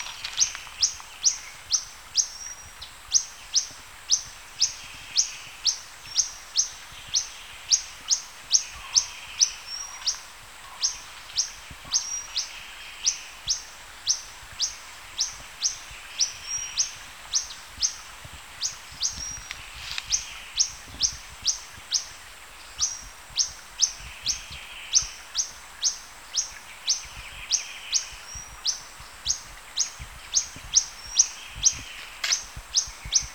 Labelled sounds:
Chinese Leaf Warbler (Phylloscopus yunnanensis)
- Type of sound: call
- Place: Yay Aye Forest Reserve, near Kalau, Myanmar
- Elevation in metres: 1400
- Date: 2019-02-19 14:27
- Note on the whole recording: Originally identified as P. reguloides, but uncertain. Saw the bird, but too briefly. Highly agitated Phylloscopus warbler medium-high up in the trees. Double wing-bar and crown stripe, but it did not have the 'mossy-green' look of a Davison's LW